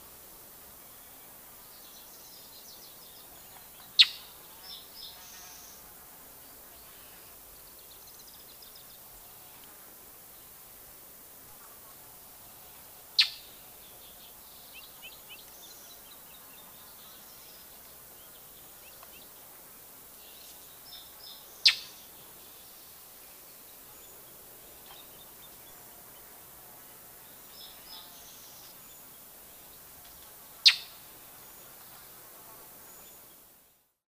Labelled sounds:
Northern Mockingbird (Mimus polyglottos)
- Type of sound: call